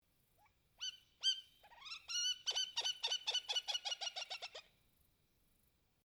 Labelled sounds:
Three-banded Courser (Rhinoptilus cinctus)
- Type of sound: alarm call, call
- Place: Hwange, Matabeleland North, Zimbabwe
- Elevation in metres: 1000
- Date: 2015-04-02 21:00
- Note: Recorded multiple times, always in the evening / at night. Muddy clearing in acacia savanna, close to a small river